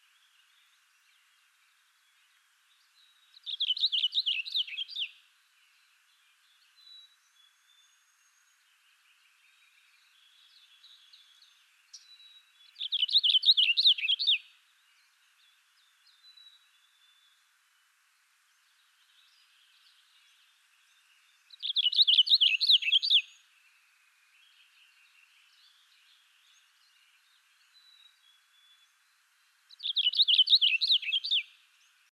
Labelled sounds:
Cassin's Finch (Haemorhous cassinii)
- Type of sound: song